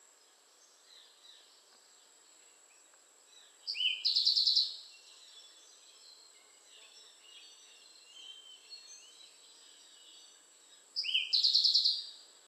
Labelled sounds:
Spotted Towhee (Pipilo maculatus)
- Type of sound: song